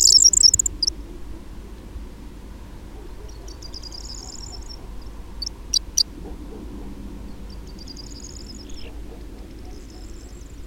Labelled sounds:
Corn Bunting (Emberiza calandra)